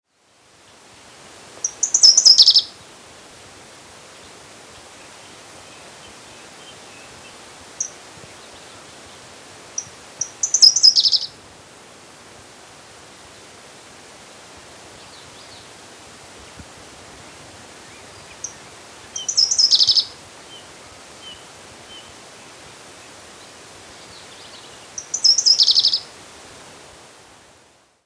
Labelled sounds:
Yellow-streaked Warbler (Phylloscopus armandii)
- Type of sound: song
- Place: Wolong National Park, Sichuan, China
- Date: 1995-05-19